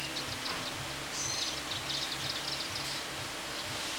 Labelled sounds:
Javan Munia (Lonchura leucogastroides)
- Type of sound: call, flight call
- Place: Ancol, Indonesia
- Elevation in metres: 0
- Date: 2019-06-15 08:30
- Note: A flock of Javan Munia's in a tree before flying off HPF = 2000kHz, -6dB Normalize = -3dB